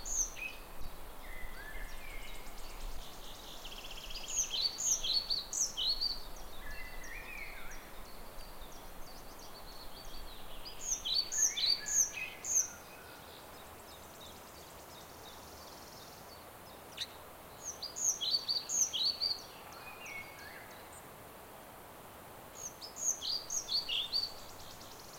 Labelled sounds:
European Pied Flycatcher (Ficedula hypoleuca)
- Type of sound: song